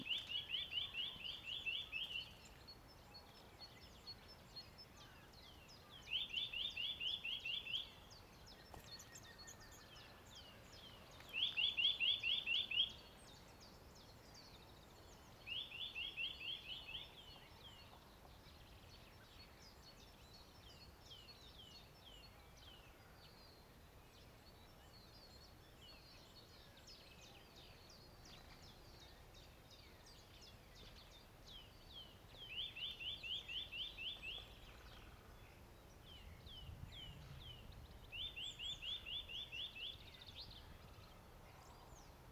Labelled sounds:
Eurasian Nuthatch (Sitta europaea)
- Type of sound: call
- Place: Bratislava, Bratislava IV, Bratislava Region, Slovakia
- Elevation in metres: 140
- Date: 2023-04-01 09:00
- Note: a calling bird from the alluvial forest, cloudy, +10 degrees Celsius, light breeze, high-passed